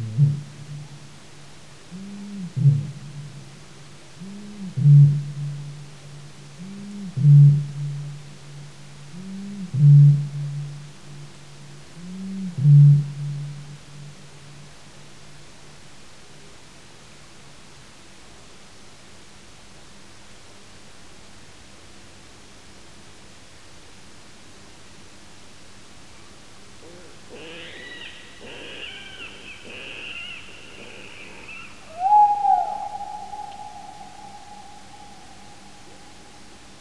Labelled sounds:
Eurasian Bittern (Botaurus stellaris)